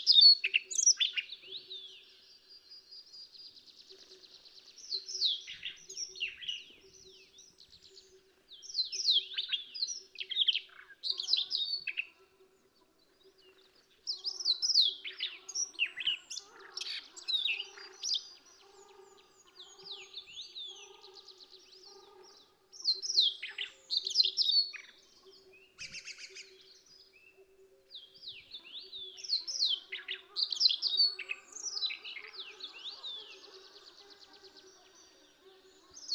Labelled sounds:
Siberian Rubythroat (Calliope calliope)
- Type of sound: song